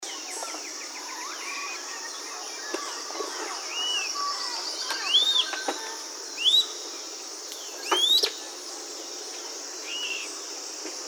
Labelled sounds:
Zimmer's Flatbill (Tolmomyias assimilis)
- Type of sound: song
- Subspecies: obscuriceps
- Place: Sacha Lodge, Rio Napo, Orellana, Ecuador
- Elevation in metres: 250
- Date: 2009-02-24 07:24
- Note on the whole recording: Natural song from a bird perched in the Ceiba with the canopy tower about 35m up or so in humid transitional forest